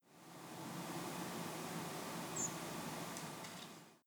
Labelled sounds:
European Robin (Erithacus rubecula)
- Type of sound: call
- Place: Cordes-sur-Ciel, Tarn, Occitanie, France
- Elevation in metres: 280
- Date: 2019-10-11 06:20